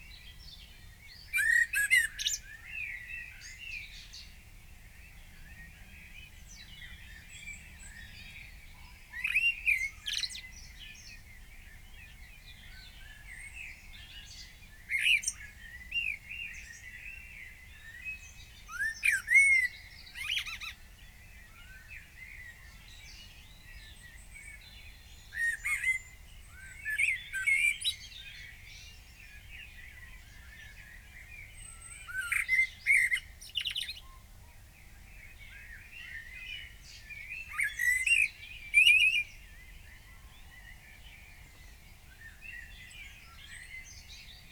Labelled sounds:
Common Blackbird (Turdus merula)
- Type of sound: song